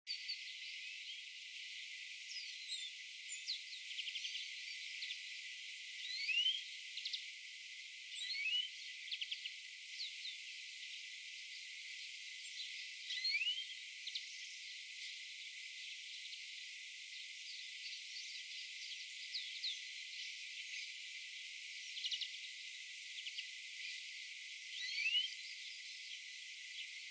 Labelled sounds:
European Greenfinch (Chloris chloris)
- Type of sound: subsong
- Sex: male
- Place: parque del alamillo, sevilla, andalucía, Spain
- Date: 2015-10-06
- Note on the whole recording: En este parque se ha utilizado casi exclusivamente vegetación autóptona y además se ha aprovechado el curso del cercano río Guadalquivir para hacer dos lagunas en él. Por estos motivos y por su influencia fluvial este parque tiene una gran diversidad ornitológica